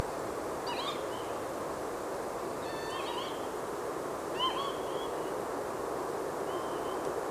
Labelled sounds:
Northern Lapwing (Vanellus vanellus)
- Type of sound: flight call
- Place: Maarn, Utrechtse Heuvelrug, Utrecht, Netherlands
- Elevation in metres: 10
- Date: 2018-03-05 02:30